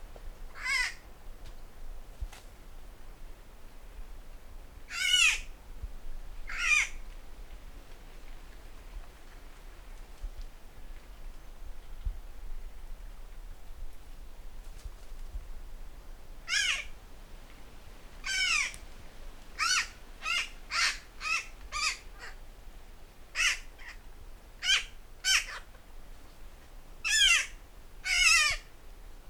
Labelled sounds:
Mariana Crow (Corvus kubaryi)
- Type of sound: song, monologue, sub-adult, vocal play
- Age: adult
- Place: Rota Island, United States
- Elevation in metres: 110
- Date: 2015-05-01 13:00
- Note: Banded sub-adult. Alone, began monologue shortly after I arrived and continued for 15+minutes. 12 min recording available from recordist